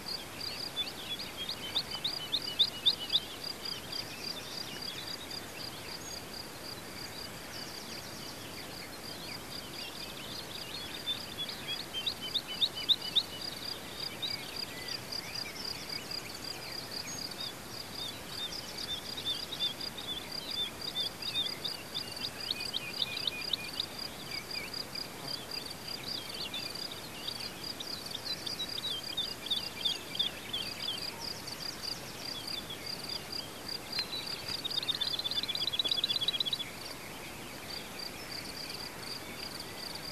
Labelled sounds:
Woodlark (Lullula arborea)
- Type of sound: song